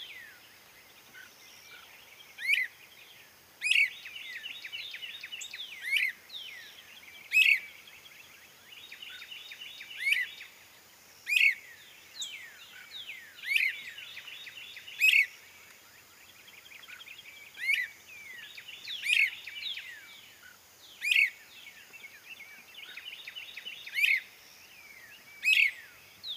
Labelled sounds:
Great Crested Flycatcher (Myiarchus crinitus)
- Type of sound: dawn song